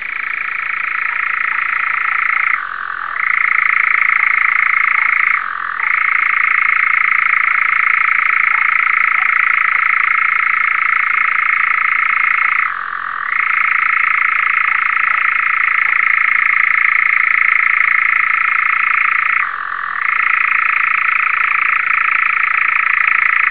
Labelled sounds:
European Nightjar (Caprimulgus europaeus)
- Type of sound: song